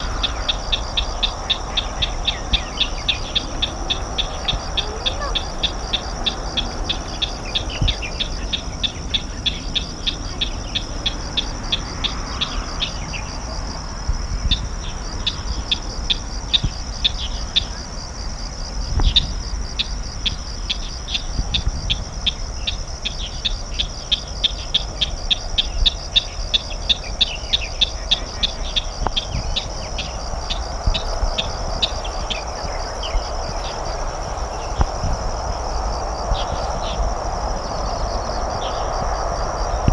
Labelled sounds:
Slaty-breasted Rail (Lewinia striata)
- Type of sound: call
- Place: 大竹圍, Taiwan
- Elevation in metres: 10
- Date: 2023-04-30 16:55